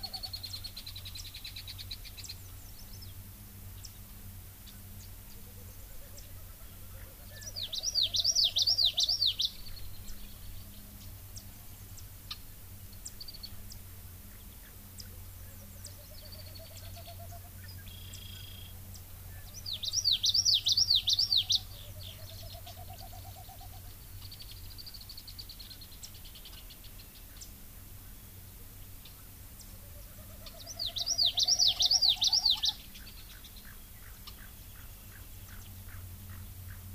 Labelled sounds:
Common Yellowthroat (Geothlypis trichas)
- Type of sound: song